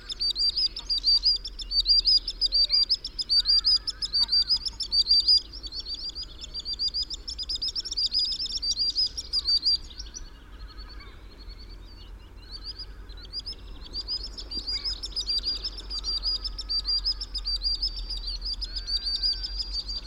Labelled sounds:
Common Sandpiper (Actitis hypoleucos)